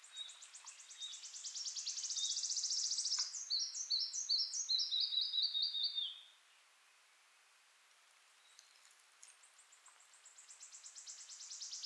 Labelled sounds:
Red-breasted Flycatcher (Ficedula parva)
- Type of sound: song
- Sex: male
- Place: Bieszczady Mts., Podkarpackie Voivodeship, Poland
- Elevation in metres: 850
- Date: 2020-05-22 12:00